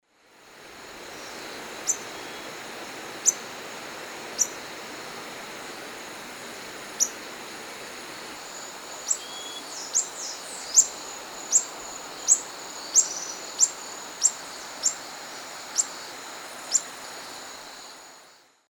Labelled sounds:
Rufous-fronted Thornbird (Phacellodomus rufifrons)
- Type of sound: call
- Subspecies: peruvianus
- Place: Zamora-Chinchipe: Río Mayo, Ecuador
- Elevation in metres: 700